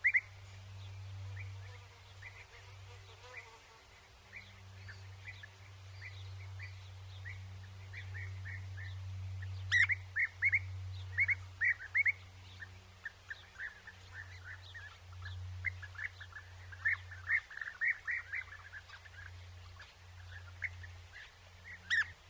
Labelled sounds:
European Bee-eater (Merops apiaster)